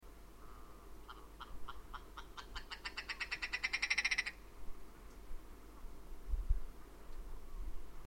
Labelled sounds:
Willow Ptarmigan (Lagopus lagopus)
- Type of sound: song
- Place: Straumsbukta, Norway
- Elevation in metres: 16
- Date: 2009-04-25 23:00